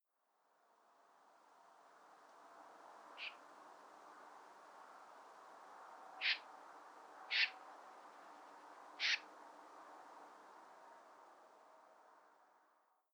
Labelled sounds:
Common Snipe (Gallinago gallinago)
- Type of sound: flight call
- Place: Arnhem, Arnhem, Gelderland, Netherlands
- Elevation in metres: 10
- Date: 2017-11-14 04:17